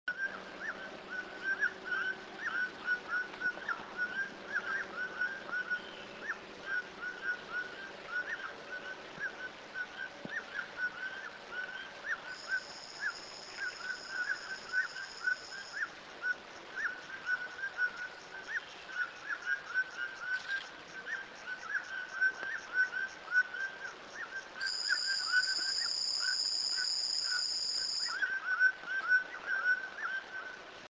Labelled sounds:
White-throated Toucan (Ramphastos tucanus)
- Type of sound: Call
- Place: São Bento do Tocantins, Tocantins State, Brazil
- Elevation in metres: 230
- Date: 2007-02-20